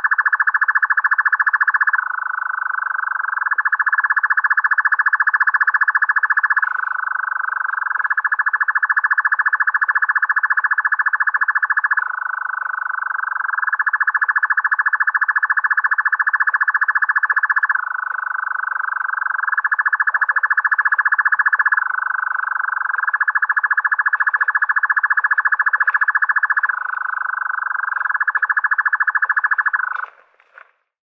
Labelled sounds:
Square-tailed Nightjar (Caprimulgus fossii)
- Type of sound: song